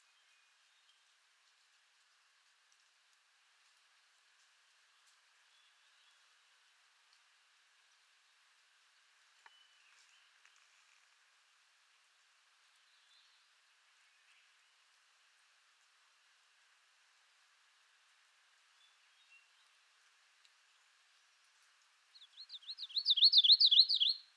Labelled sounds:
Painted Whitestart (Myioborus pictus)
- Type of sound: song